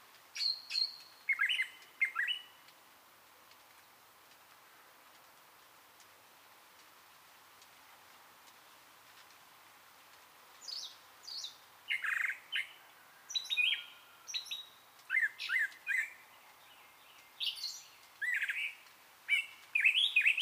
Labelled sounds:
Brown Thrasher (Toxostoma rufum)
- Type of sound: song